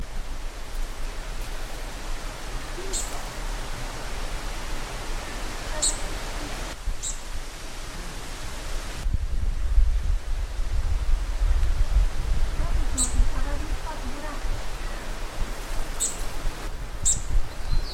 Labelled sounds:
Golden-crowned Warbler (Basileuterus culicivorus)
- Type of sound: call
- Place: Parque Estadual da Serra Furada, Grão Pará, Santa Catarina, Brazil
- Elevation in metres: 420
- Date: 2014-07-17 10:30